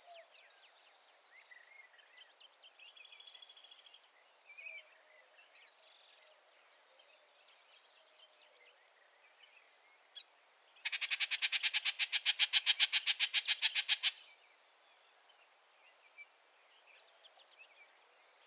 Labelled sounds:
Bullock's Oriole (Icterus bullockii)